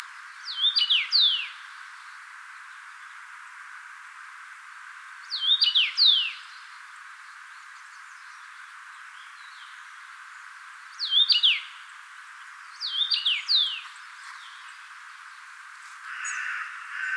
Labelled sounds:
Common Rosefinch (Carpodacus erythrinus)
- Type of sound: song
- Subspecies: grebnitskii
- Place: Rechka Mishiha village at Baikal Ringing Station, Tankhoy, Irkutsk, Russian Federation
- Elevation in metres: 461
- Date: 2018-05-27 06:00